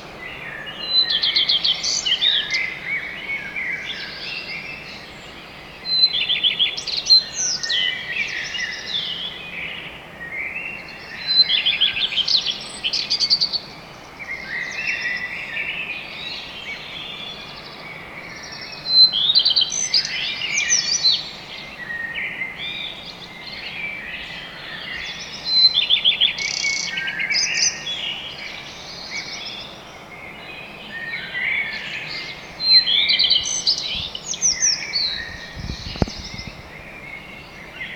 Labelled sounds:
Common Redstart (Phoenicurus phoenicurus)
- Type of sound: song